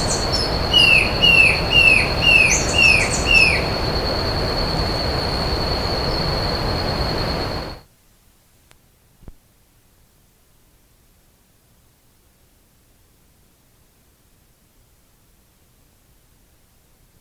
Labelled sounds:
Blue-lored Antbird (Percnostola immaculata)